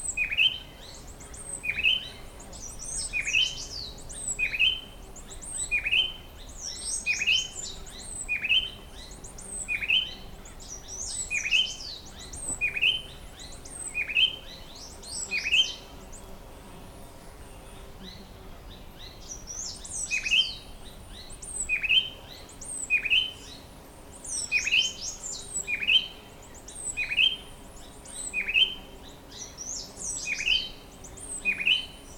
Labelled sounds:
Grey-breasted Wood Wren (Henicorhina leucophrys)